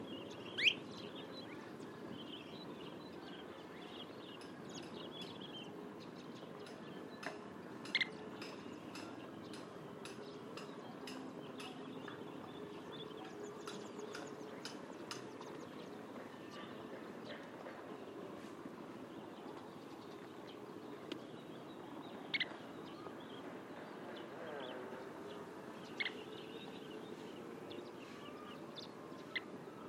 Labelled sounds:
Javan Plover (Charadrius javanicus)
- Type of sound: call
- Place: Gerokgak, Kabupaten Buleleng, Bali, Indonesia
- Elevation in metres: 40
- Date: 2017-06-23 10:00